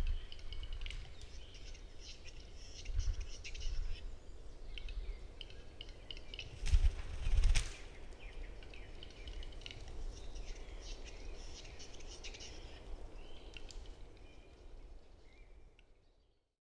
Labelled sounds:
Western Capercaillie (Tetrao urogallus)
- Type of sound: song